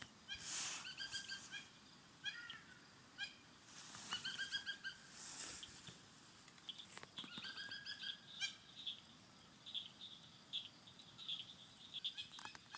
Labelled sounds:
Crowned Eagle (Stephanoaetus coronatus)
- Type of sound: call
- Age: adult
- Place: Blue Crane Route Local Municipality, Western District, Eastern Cape, South Africa
- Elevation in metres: 800
- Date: 2020-02-23 17:49
- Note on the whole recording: The bird was perched in a dry tree. Light was good and bird was calling for no discernible reason apart from being harassed by juvenile Black Sparrowhawk for a bit